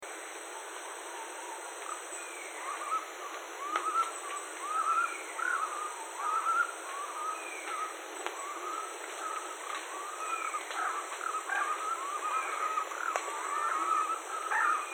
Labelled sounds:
Collared Puffbird (Bucco capensis)
- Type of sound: song
- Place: Pacajá, Pacajá, Pará, Brazil
- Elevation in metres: 110
- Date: 2015-01-29 09:00